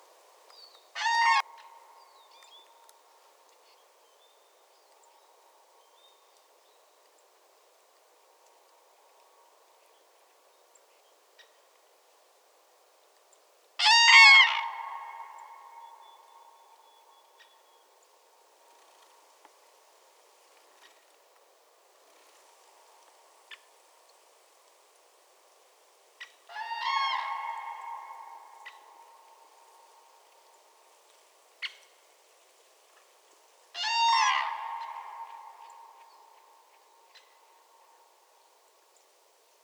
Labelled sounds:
Common Crane (Grus grus)
- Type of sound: song
- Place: Włodawa, włodawski, lubelskie, Poland
- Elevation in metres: 170
- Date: 2019-03-19 09:00